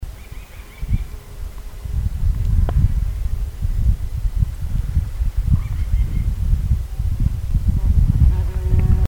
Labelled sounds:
Northern Mountain Cacique (Cacicus leucoramphus)
- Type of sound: call
- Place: Parque Nacional Natural Chingaza, Cundinamarca, Colombia
- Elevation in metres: 3000
- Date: 2012-12-10 08:00